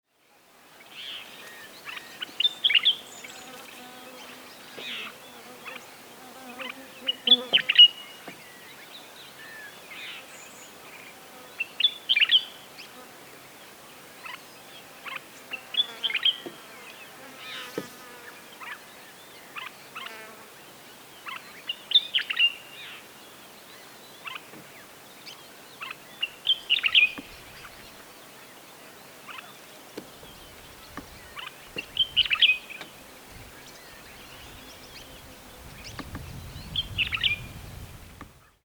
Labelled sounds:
Dodson's Bulbul (Pycnonotus dodsoni)
- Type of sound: song
- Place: Taita-Taveta County, Kenya
- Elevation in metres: 650
- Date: 2017-04-03 09:30